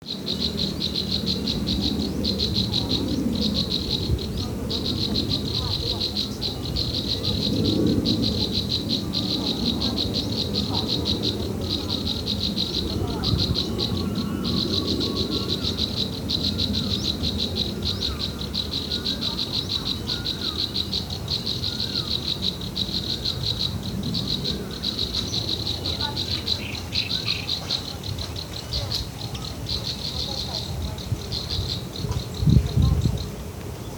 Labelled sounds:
Plain Prinia (Prinia inornata)
- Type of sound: alarm call
- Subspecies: herberti
- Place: Tambon Sai Ma, Amphoe Mueang Nonthaburi, Chang Wat Nonthaburi, Thailand
- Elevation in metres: 10
- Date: 2018-01-31 15:30